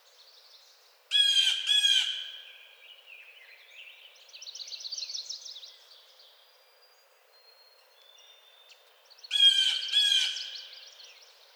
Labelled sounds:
Blue Jay (Cyanocitta cristata)
- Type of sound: call